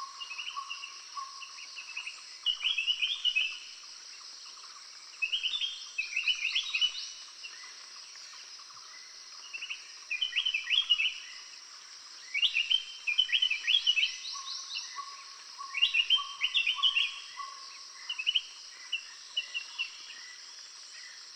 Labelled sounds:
Spectacled Bulbul (Ixodia erythropthalmos)